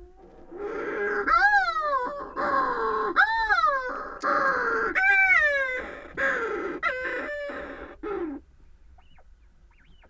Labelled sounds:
Balearic Shearwater (Puffinus mauretanicus)